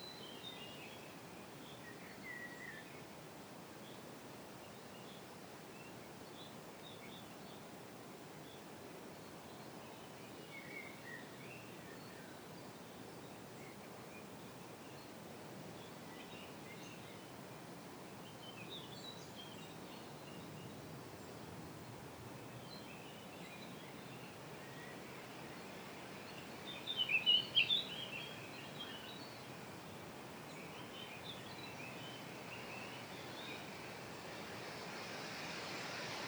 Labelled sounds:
Eurasian Blackcap (Sylvia atricapilla)
- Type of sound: song